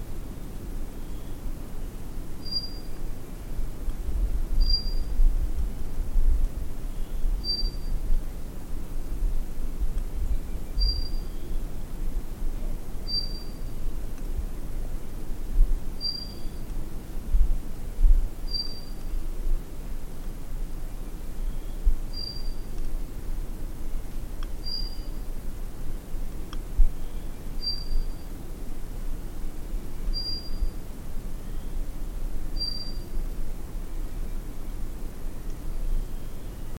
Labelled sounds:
Black-collared Jay (Cyanolyca armillata)
- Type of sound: call